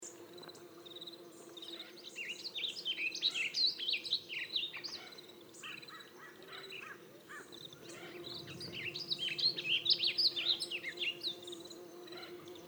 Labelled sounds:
Warbling Vireo (Vireo gilvus)
- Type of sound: song
- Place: Sand Creek Rd, Colusa County, California, United States
- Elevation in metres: 170
- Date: 2024-04-25 08:31